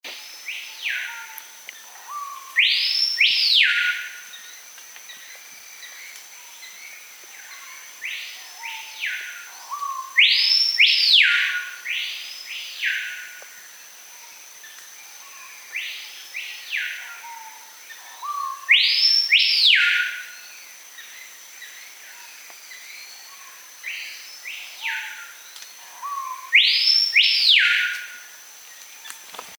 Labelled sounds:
Screaming Piha (Lipaugus vociferans)
- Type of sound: song
- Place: Serra Nova, Cristalino Jungle Lodge, Mato Grosso, Brazil
- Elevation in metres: 340
- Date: 2018-08-14 06:30